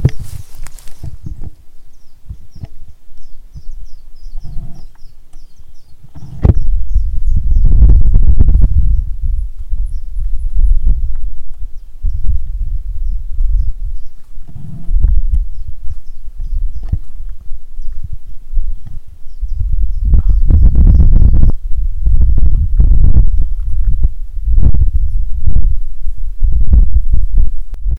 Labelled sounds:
Chestnut-bellied Flowerpiercer (Diglossa gloriosissima)
- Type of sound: song